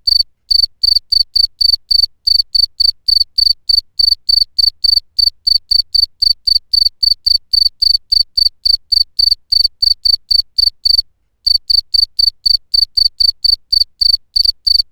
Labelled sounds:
Two-spotted Cricket (Gryllus bimaculatus)
- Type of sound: calling song